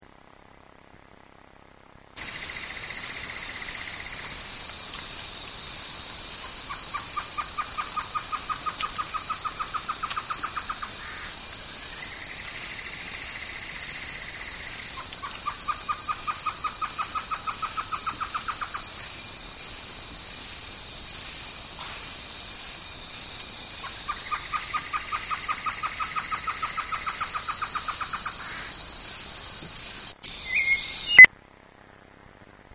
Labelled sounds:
Great Antshrike (Taraba major)
- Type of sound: song
- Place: Sachavacayoc Lodge, Tambopata, Peru
- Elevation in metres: 270
- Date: 2003-10-01 8:20